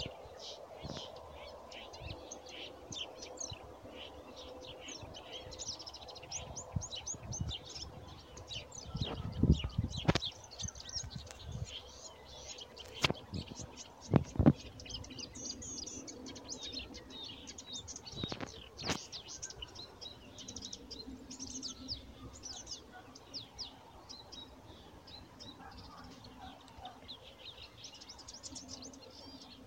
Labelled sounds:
Marsh Warbler (Acrocephalus palustris)
- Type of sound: song